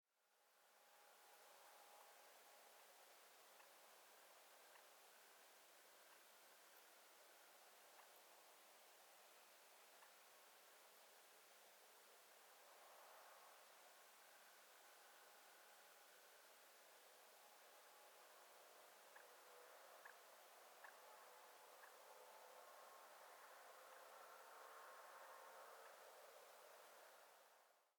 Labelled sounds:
Common Moorhen (Gallinula chloropus)
- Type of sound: nocturnal flight call
- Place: Panazol, Haute-Vienne, Nouvelle-Aquitaine, France
- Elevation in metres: 300
- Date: 2020-04-08 00:37